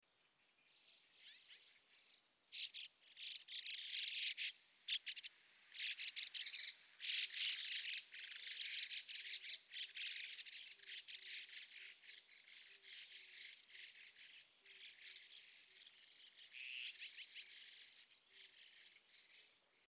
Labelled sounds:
White-cheeked Starling (Spodiopsar cineraceus)
- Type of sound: call, flight call
- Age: adult, juvenile
- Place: 多伦湖, Duolun, Xilingol League, Inner Mongolia, China
- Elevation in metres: 1200
- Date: 2023-08-02 05:34